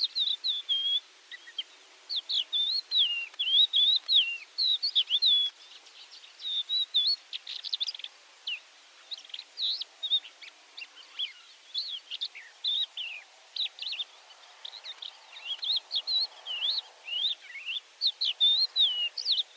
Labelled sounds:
Crested Lark (Galerida cristata)